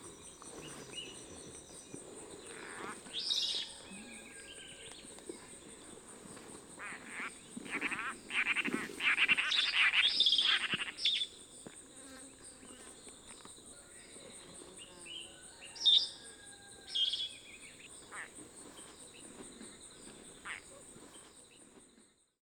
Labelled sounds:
Broad-billed Roller (Eurystomus glaucurus)
- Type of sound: call